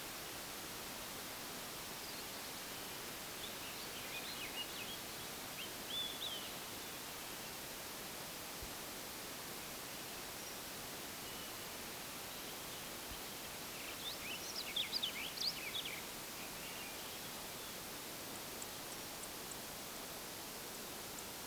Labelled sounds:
Olive-sided Flycatcher (Contopus cooperi)
- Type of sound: song